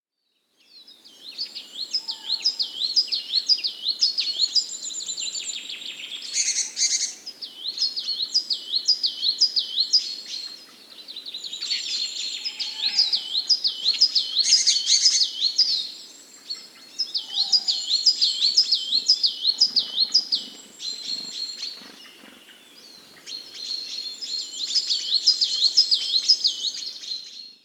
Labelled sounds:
Coal Tit (Periparus ater)
- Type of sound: call, song
- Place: Serranía de Ronda (near Parauta), Málaga, Andalucía, Spain
- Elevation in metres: 1200
- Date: 2016-03-20 08:00